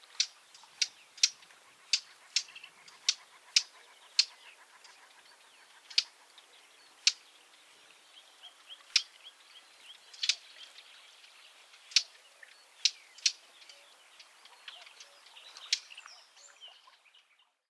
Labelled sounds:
Lesser Whitethroat (Curruca curruca)
- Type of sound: call